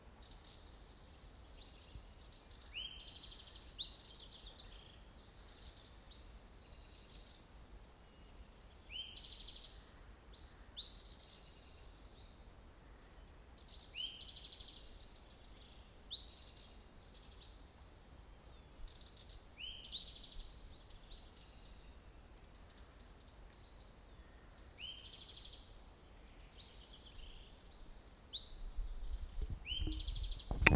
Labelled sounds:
Cordilleran Flycatcher (Empidonax occidentalis)
- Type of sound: song
- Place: Mount Lemmon, Pima County, Arizona, United States
- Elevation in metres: 2300
- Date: 2019-06-28 06:30
- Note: Amplified in Audacity; recorded with Zoom H1. Feeding and calling in understory along a stream in mixed coniferous forest